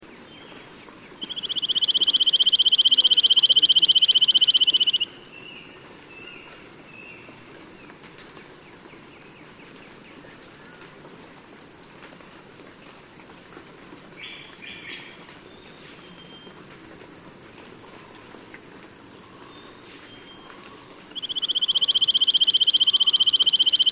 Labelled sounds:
Little Bronze Cuckoo (Chrysococcyx minutillus)
- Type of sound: song
- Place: Jalan Korea, near Nimbokrang Village, Papua, New Guinea, Indonesia
- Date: 2009-07-14